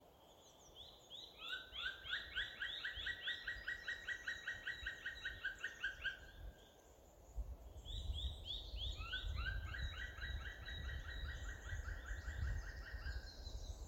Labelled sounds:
Black Woodpecker (Dryocopus martius)
- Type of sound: song
- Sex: male
- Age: adult
- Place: Sila National Park, Province of Cosenza, Calabria, Italy
- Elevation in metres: 1600
- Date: 2022-04-02 10:30